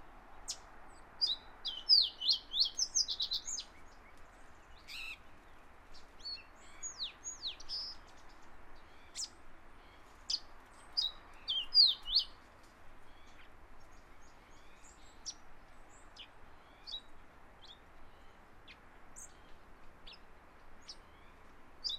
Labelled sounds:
Sooty Fox Sparrow (Passerella unalaschcensis)